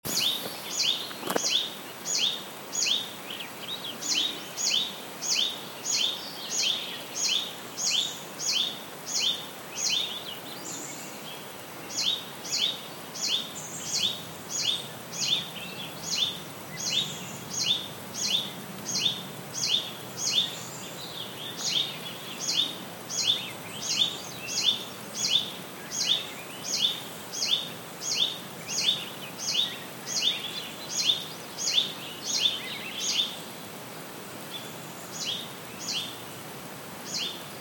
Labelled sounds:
Hutton's Vireo (Vireo huttoni)
- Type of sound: song
- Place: Seaside, Clatsop County, Oregon, United States
- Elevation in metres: 180
- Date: 2016-07-14 10:00